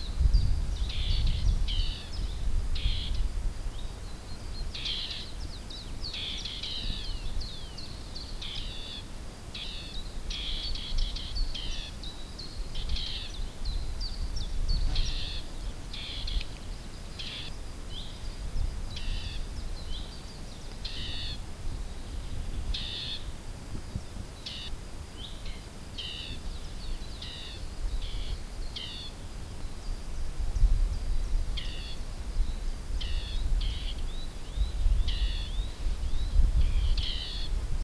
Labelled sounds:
Dartford Warbler (Curruca undata)
- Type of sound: alarm call